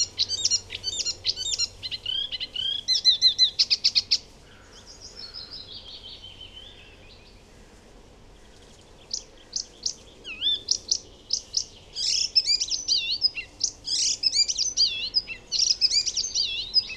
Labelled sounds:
Icterine Warbler (Hippolais icterina)
- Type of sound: song